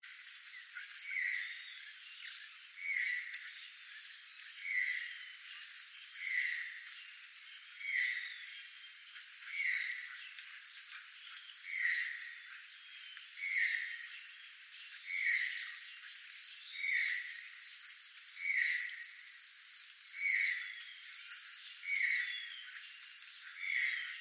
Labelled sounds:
White-chinned Sapphire (Chlorestes cyanus)
- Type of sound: song
- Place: Reserva Ecológica de Guapi Açu (REGUA), RJ, Brazil
- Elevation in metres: 30
- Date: 2015-11-23 10:00